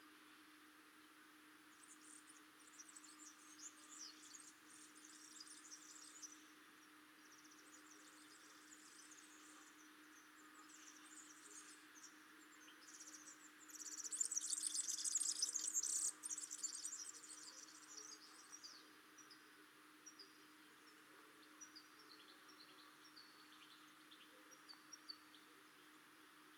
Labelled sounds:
European Serin (Serinus serinus)
- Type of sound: call
- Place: Casa Vilanova, Barcelona, Catalunya, Spain
- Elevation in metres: 20
- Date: 2020-04-05 08:20